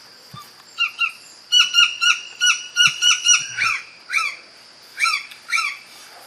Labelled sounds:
Azure Jay (Cyanocorax caeruleus)
- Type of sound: song
- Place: Antonina, Parana Pousada Vila Flor Sede Orninthos, Brazil
- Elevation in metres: 120
- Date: 2019-04-16 6:52